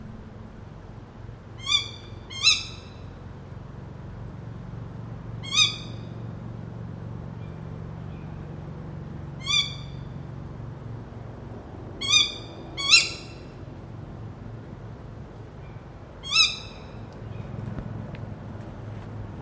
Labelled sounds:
Tawny Owl (Strix aluco)
- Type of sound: call
- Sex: female
- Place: Volkspark Schönholzer Heide (near Berlin), Berlin, Germany
- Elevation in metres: 40
- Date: 2019-08-06 22:47
- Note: Tawny owl, perched in a maple tree. Totally dark. Has been coming to this tree for several weeks. Recorder Olympus LS-14, built-in mic, 100 Hz low cut filter. Normalized -1 dB. Urban location, Quite some traffic noise